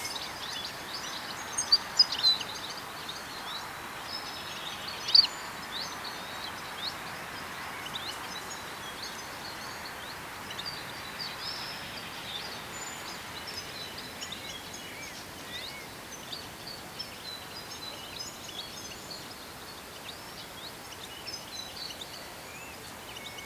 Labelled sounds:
European Goldfinch (Carduelis carduelis)
- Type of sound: call, song
- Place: Conceição de Tavira, Tavira, Faro, Portugal
- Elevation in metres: 70
- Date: 2019-02-15 18:00